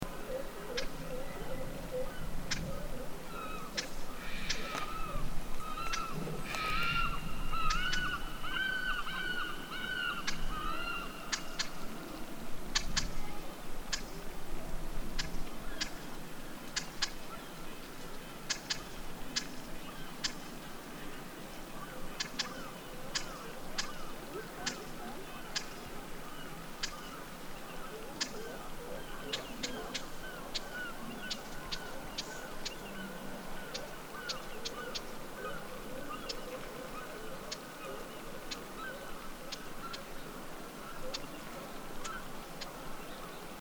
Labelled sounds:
Marsh Wren (Cistothorus palustris)